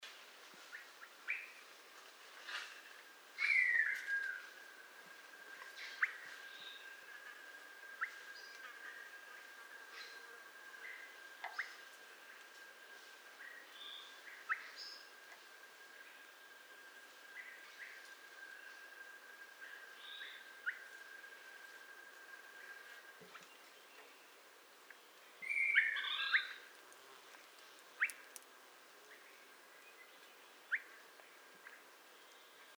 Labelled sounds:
Swainson's Thrush (Catharus ustulatus)
- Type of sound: call
- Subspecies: ustulatus
- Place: Paval, Chiapas, Mexico
- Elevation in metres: 800
- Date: 2015-03-28 13:24
- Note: calls, including one growl after 0:27, unfortunately overlapping a Manakin; subspecies to mean "ustulatus group."